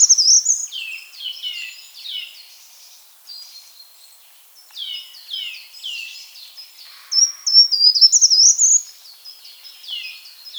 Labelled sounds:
Short-toed Treecreeper (Certhia brachydactyla)